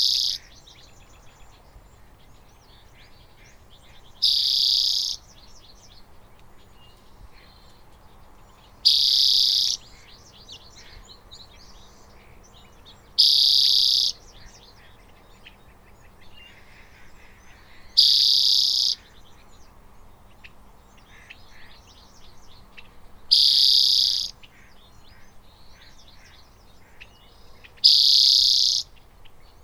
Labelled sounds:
Spotted Towhee (Pipilo maculatus)
- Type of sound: song